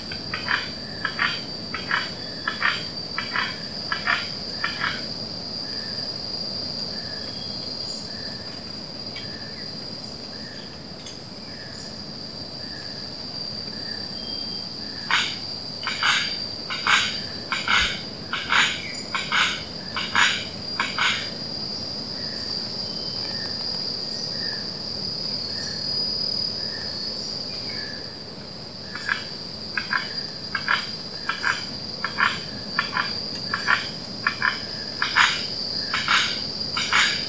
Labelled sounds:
Yellow-eared Toucanet (Selenidera spectabilis)
- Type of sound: song